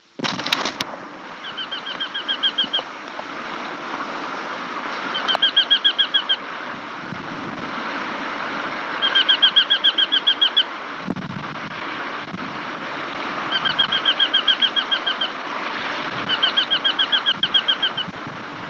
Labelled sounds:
Paramo Tapaculo (Scytalopus opacus)
- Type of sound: call